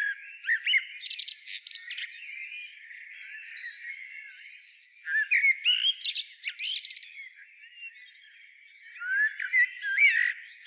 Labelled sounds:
Common Blackbird (Turdus merula)
- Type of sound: song